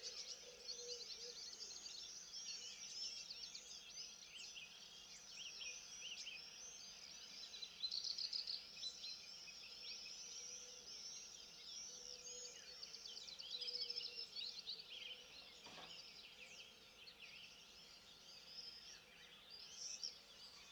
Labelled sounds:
Common Swift (Apus apus)
- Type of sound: flight call